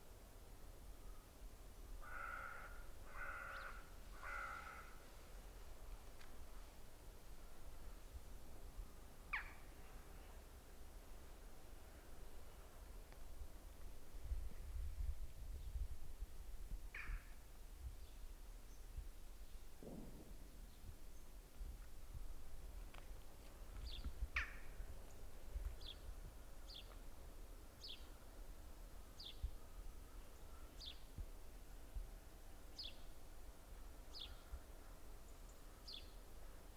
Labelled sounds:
House Sparrow (Passer domesticus)